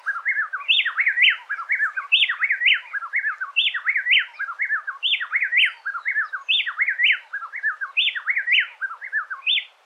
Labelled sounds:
Plain-tailed Wren (Pheugopedius euophrys)
- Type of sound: duet
- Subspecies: longipes
- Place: Cuyuja (near Mospa), Quijos, Napo, Ecuador
- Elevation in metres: 2800
- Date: 2016-02-01 09:00
- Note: partial duet